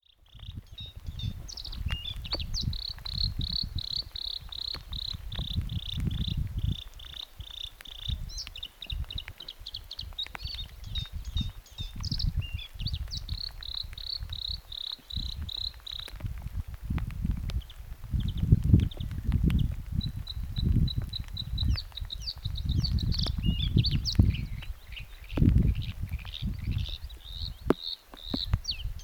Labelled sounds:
Bluethroat (Luscinia svecica)
- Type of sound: song
- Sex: male
- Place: Fjällnäs Härjedalen, Jämtlands län, Sweden
- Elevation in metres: 850
- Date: 2021-06-08 11:00
- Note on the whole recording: Småregnade och smattrar därför på ponchon